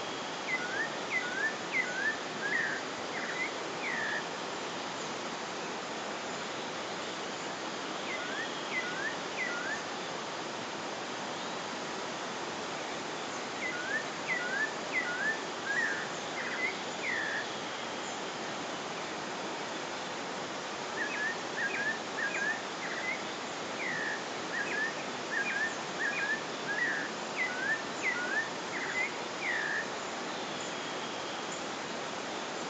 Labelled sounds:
White-necked Thrush (Turdus albicollis)
- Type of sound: song